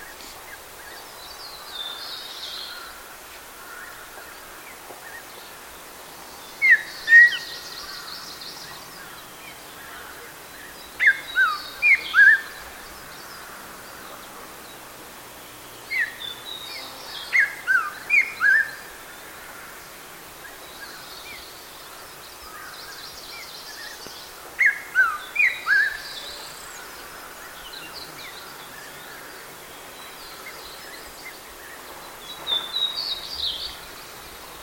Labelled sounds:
Giant Laughingthrush (Ianthocincla maxima)